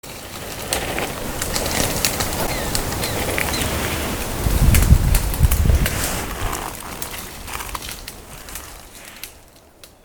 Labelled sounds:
Chinese Sparrowhawk (Accipiter soloensis)
- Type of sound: call
- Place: Chernigovskiy rayon, Primorskiy kray, Russian Federation
- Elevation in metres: 180
- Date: 2015-05-02 11:30